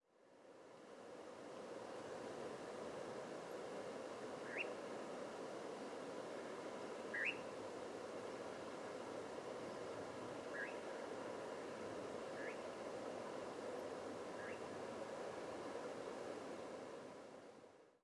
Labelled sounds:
European Nightjar (Caprimulgus europaeus)
- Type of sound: nocturnal flight call
- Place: Landsort, Nynäshamn Municipality, Stockholms län, Sweden
- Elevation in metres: 10
- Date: 2023-07-08 02:00